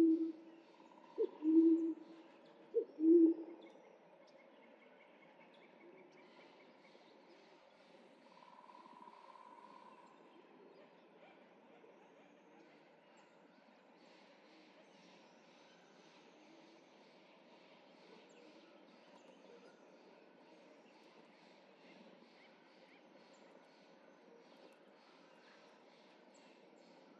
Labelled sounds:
Band-tailed Pigeon (Patagioenas fasciata)
- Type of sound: song